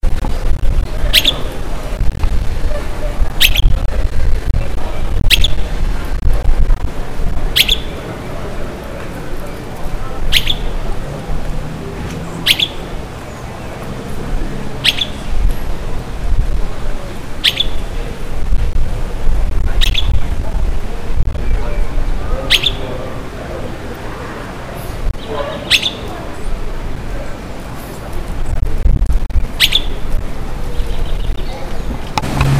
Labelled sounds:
Streaked Flycatcher (Myiodynastes maculatus)
- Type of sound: call
- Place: Universidade Federal de Juiz de Fora, MG, Brazil
- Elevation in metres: 880
- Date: 2012-09-18 09:30